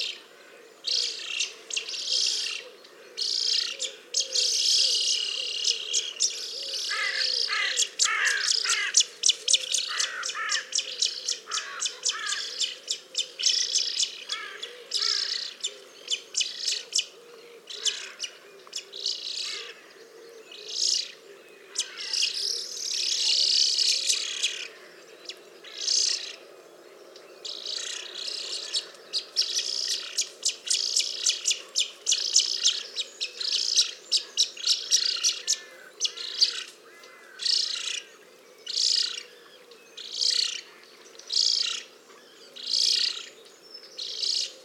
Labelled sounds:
Eurasian Spoonbill (Platalea leucorodia)
- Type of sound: call